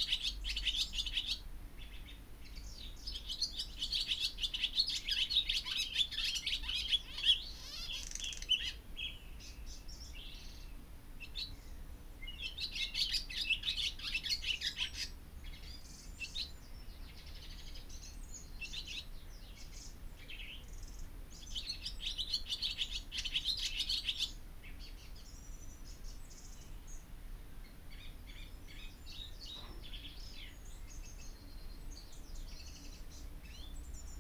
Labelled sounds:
Barn Swallow (Hirundo rustica)
- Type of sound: song